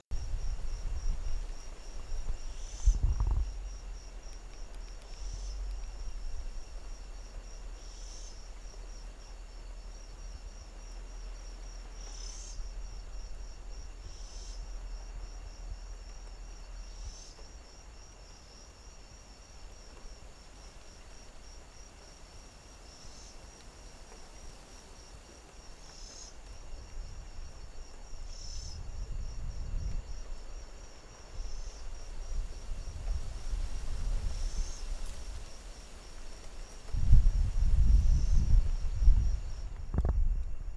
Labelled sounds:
Australian Boobook (Ninox boobook)
- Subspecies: ocellata
- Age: juvenile
- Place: Sabu Barat, Kabupaten Sabu Raijua, Nusa Tenggara Timur, Indonesia
- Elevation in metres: 80
- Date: 2009-08-04 22:00
- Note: The hishing sound is a begging call of a juvenile